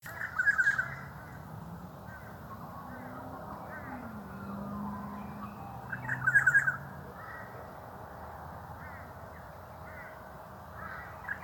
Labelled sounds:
Olive-backed Oriole (Oriolus sagittatus)
- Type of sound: song
- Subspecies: sagittatus
- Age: adult
- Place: Aspley, Brisbane City, Queensland, Australia
- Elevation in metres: 30
- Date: 2020-07-04 07:23
- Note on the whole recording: at 1:00 mark bird turns around on perch and faces recordist, call increases in volume